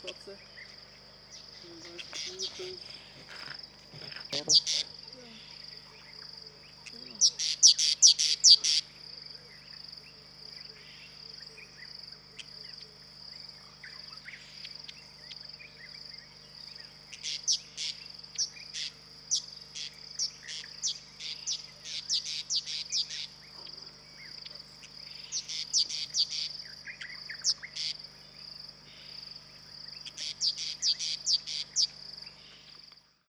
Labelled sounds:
Southern Black Tit (Melaniparus niger)